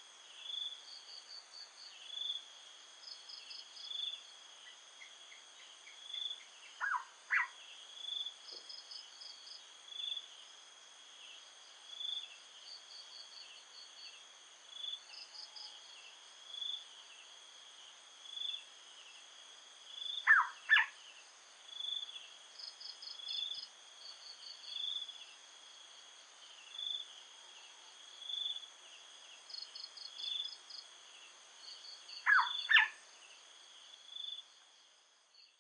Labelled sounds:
Asian Barred Owlet (Glaucidium cuculoides)
- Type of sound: call